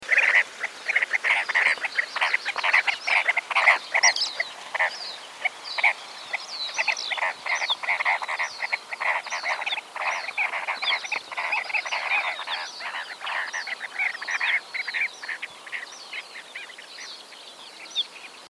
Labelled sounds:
Chestnut-bellied Sandgrouse (Pterocles exustus)
- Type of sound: flight call
- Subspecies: olivascens
- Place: Lark Plains, nr Engikiret, Monduli, Arusha Region, Tanzania
- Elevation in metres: 1400
- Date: 2017-11-06 06:39